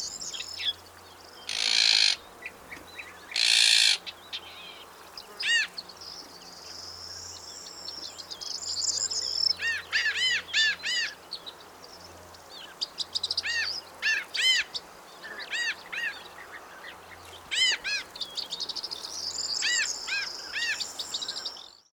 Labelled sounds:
Iberian Magpie (Cyanopica cooki)
- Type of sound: call